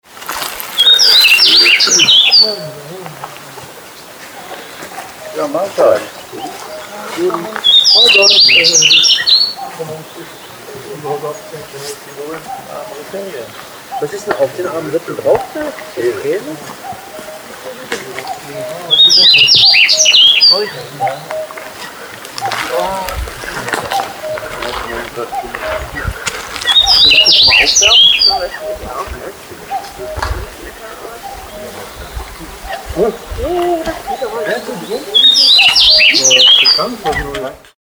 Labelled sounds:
Rustic Bunting (Emberiza rustica)
- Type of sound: song
- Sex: male
- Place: Yelizovsky District, Kamchatka Krai, Russian Federation
- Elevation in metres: 600
- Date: 2019-07-04 12:30